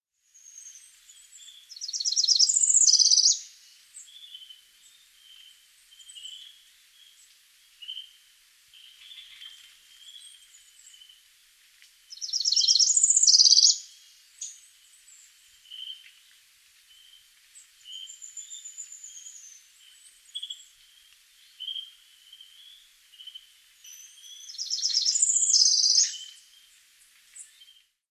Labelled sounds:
Tropical Parula (Setophaga pitiayumi)
- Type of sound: song
- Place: Villa Rica-Oxapampa road, Pasco, Peru
- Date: 2008-08-03 11:30
- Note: ID certainty 100%. (Archiv. tape 536 side A track 156 seq. A)